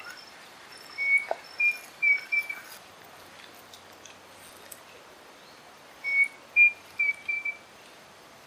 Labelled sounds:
Pavonine Cuckoo (Dromococcyx pavoninus)
- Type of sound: song
- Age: adult
- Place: Parque Estadual Altamiro de Moura Pacheco, Goianápolis, Goiás, Brazil
- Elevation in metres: 800
- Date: 2022-09-01 10:08